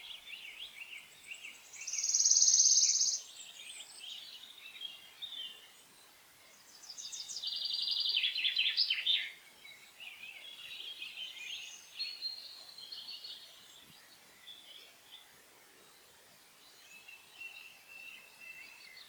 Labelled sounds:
Wood Warbler (Phylloscopus sibilatrix)